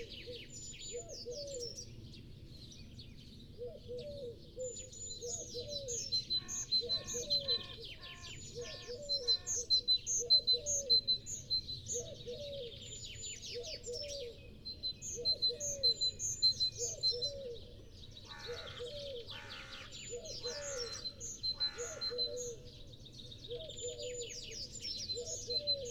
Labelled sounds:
Great Tit (Parus major)
- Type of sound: song